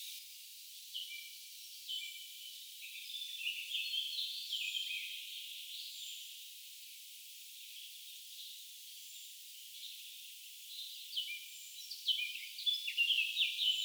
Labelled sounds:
Eurasian Blackcap (Sylvia atricapilla)
- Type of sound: song
- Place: Fischach (near Augsburg), Schwaben, Bayern, Germany
- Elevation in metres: 500
- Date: 2016-06-15 07:00